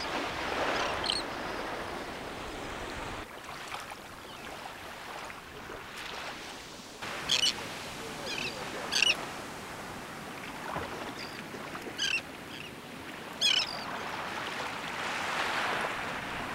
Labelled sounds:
Lesser Crested Tern (Thalasseus bengalensis)